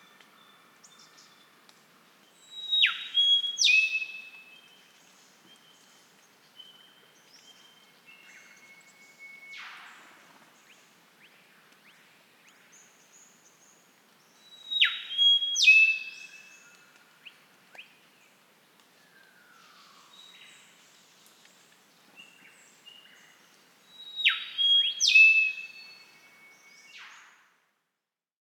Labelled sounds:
Olive Whistler (Pachycephala olivacea)
- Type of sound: song